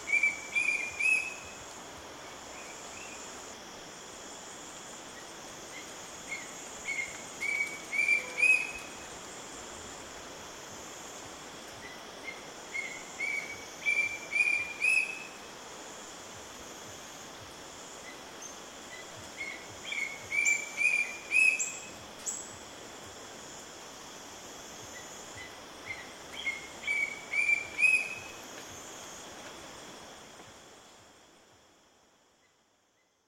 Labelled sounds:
Bright-rumped Attila (Attila spadiceus)
- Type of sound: song